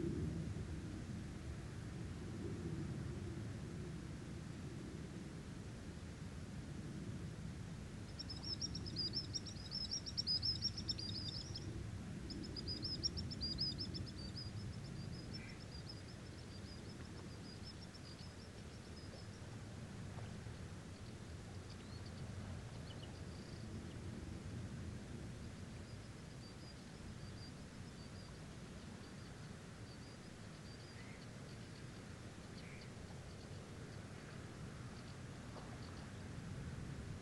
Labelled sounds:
Common Sandpiper (Actitis hypoleucos)
- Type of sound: song